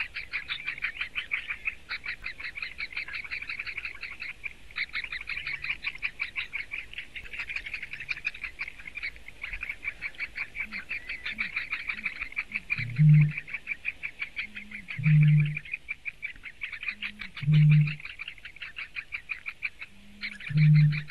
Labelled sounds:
Eurasian Bittern (Botaurus stellaris)
- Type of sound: begging call